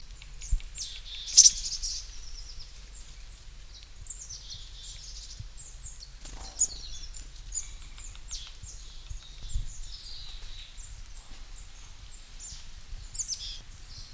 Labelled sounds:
Mountain Chickadee (Poecile gambeli)
- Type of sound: call
- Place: Cuyamaca State Park, CA 1000 -, United States
- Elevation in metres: 2000
- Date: 2007-02-20 11:00